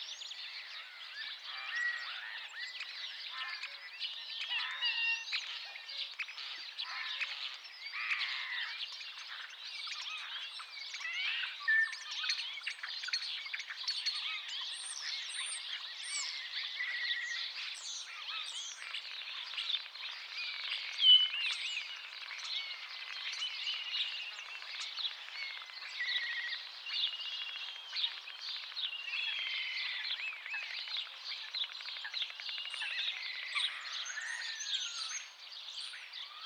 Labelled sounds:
Common Starling (Sturnus vulgaris)